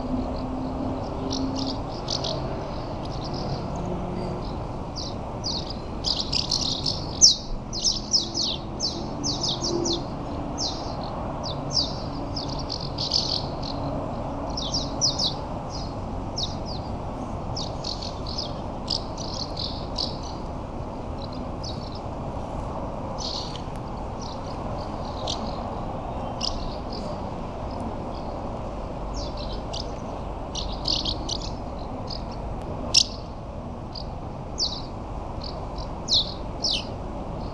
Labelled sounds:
Common House Martin (Delichon urbicum)
- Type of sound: call